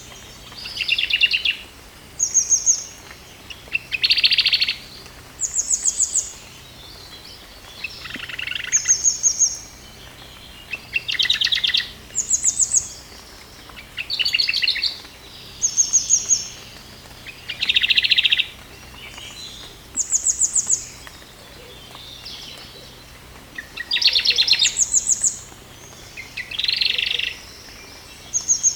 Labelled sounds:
Radde's Warbler (Phylloscopus schwarzi)